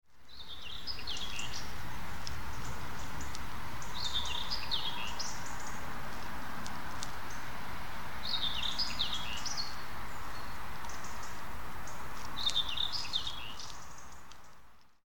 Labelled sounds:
Common Whitethroat (Curruca communis)
- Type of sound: song
- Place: Heikkilä, Kirkkonummi, Uusimaa, Finland
- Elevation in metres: 20
- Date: 2014-07-14 05:55